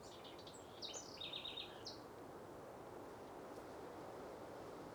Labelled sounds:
House Wren (Troglodytes aedon)
- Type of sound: call, song
- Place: Lago Argentino Department, Santa Cruz Province, Argentina
- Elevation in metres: 650
- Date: 2017-12-09 11:30